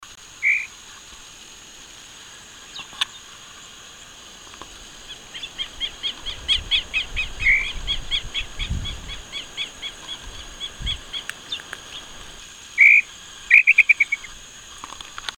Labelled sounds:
Small-billed Tinamou (Crypturellus parvirostris)
- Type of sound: song
- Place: Serra Grande-Pão de Açúcar-alagoas-Brasil, Brazil
- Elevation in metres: 320
- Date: 2012-12-10 06:30